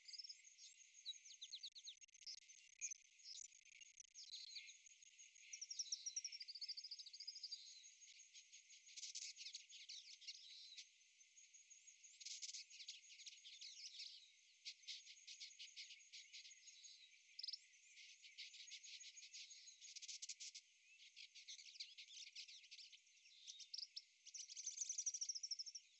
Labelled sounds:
Jos Plateau Indigobird (Vidua maryae)
- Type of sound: mimicry of red fire finch, mimicry/imitation, song
- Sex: male
- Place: Jos Jarawa, Jos North, Plateau, Nigeria
- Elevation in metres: 1300
- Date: 2019-05-25 08:00
- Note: Filter cut lower 2kHz, higher 8kHz inselberg spare vegetation singing on vegetation in a group of 5 individuals non-breeding plumage bird singing mimikry song (Red Firefinch) and own